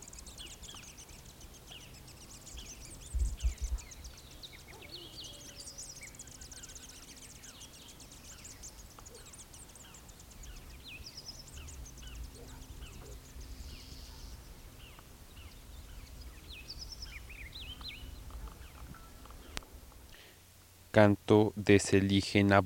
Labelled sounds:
Golden-bellied Starfrontlet (Coeligena bonapartei)